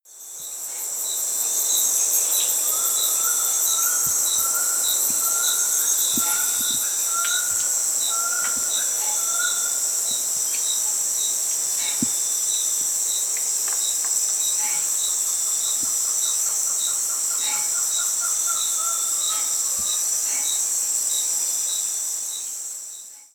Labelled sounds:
Slaty-backed Forest Falcon (Micrastur mirandollei)
- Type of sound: call, song
- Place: Roura, Beauséjour, French Guiana
- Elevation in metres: 110
- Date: 2019-11-06 05:30
- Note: At dawn